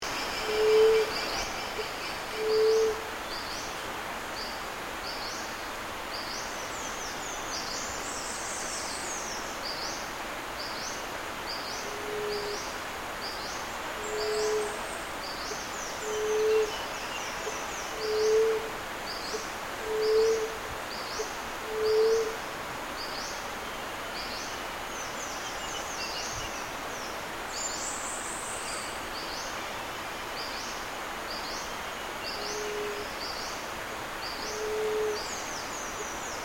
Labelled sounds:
Common Emerald Dove (Chalcophaps indica)
- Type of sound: song
- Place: Negros; Mt. Canlaon, Philippines
- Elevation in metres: 780
- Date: 2010-05-01
- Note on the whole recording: Previously published on AVoCet as AV10661. Certainty: 100%. ID determined by: not specifically indicated; recordist normally sees birds recorded and indicates if any question; distinctive. GPS: estimate from Google Earth